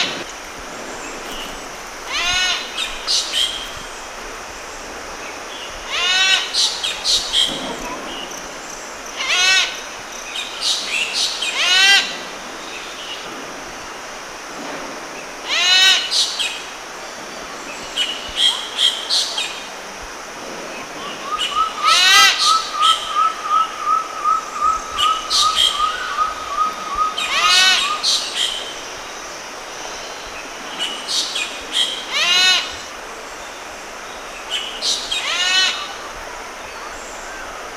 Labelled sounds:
Sri Lanka Grey Hornbill (Ocyceros gingalensis)
- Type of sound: call